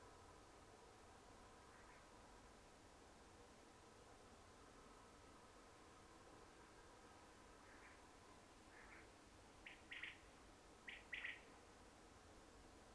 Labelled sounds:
Common Quail (Coturnix coturnix)
- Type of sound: nocturnal flight call
- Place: Minnertsga, Waadhoeke, Friesland, Netherlands
- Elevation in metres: 0
- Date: 2021-07-20 03:00